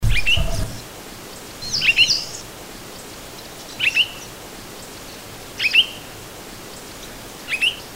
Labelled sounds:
Pine Grosbeak (Pinicola enucleator)
- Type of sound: call
- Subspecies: montana
- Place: Allenspark, Colorado, United States
- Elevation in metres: 1550
- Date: 2010-04-20
- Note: female